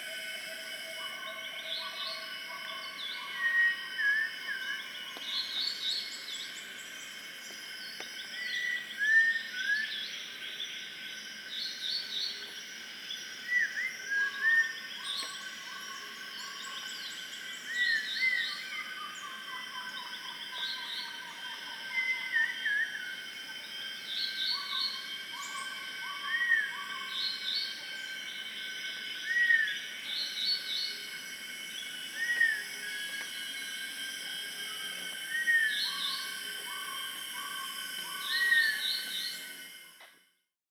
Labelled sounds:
Rufous-tailed Shama (Copsychus pyrropygus)
- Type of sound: song